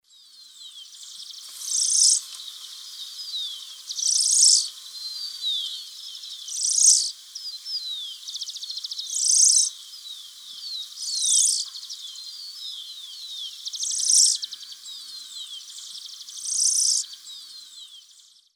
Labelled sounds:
Ash-breasted Sierra Finch (Geospizopsis plebejus)
- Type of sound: song
- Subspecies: ocularis
- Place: Chimborazo: Laguna de Colta, Ecuador
- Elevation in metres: 3300